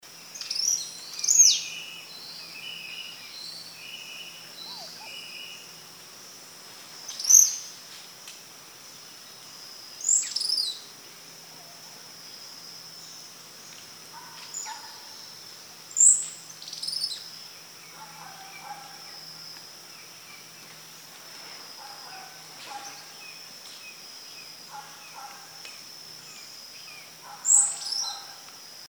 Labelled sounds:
White-ruffed Manakin (Corapipo altera)
- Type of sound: call
- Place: Rancho Naturalista, Cartago, Costa Rica
- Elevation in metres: 950
- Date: 2019-02-17